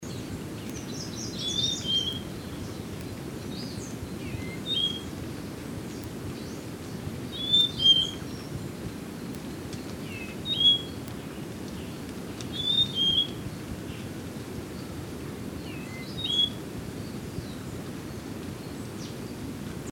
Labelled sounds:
Slaty-backed Nightingale-Thrush (Catharus fuscater)
- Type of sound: song
- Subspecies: fuscater
- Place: Loja: Bosque de Hanne, 2 km WSW Utuana, Ecuador
- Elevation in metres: 2550
- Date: 1991-03-14